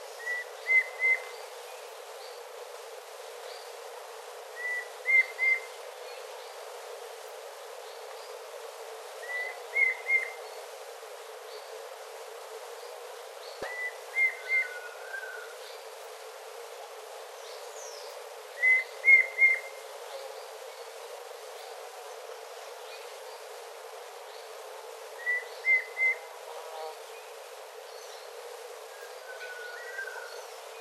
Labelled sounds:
White-bellied Antpitta (Grallaria hypoleuca)